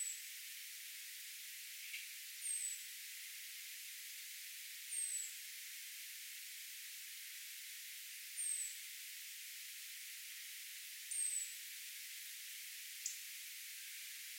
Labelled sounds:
European Robin (Erithacus rubecula)